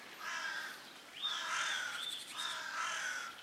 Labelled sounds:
Carrion Crow (Corvus corone)
- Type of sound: call
- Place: 01630 Sergy, France
- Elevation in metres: 550
- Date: 2012-03-23 11:00